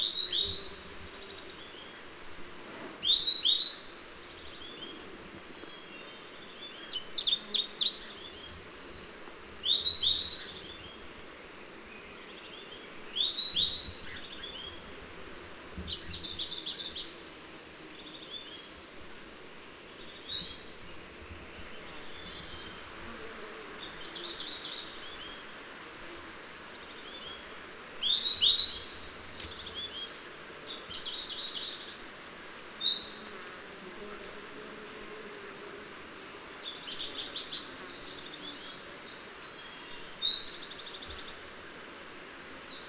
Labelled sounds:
Grey-headed Canary-flycatcher (Culicicapa ceylonensis)
- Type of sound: song
- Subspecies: calochrysea
- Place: Zhangjiajie, Hunan, China
- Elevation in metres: 1600
- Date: 2010-06-04 11:30